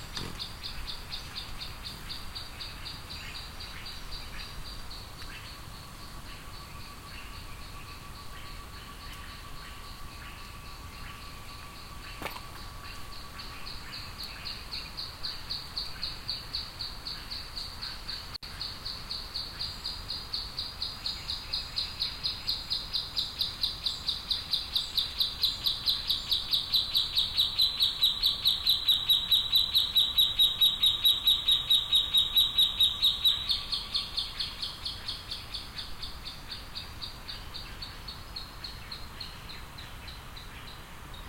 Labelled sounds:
Plain-winged Woodcreeper (Dendrocincla turdina)
- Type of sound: song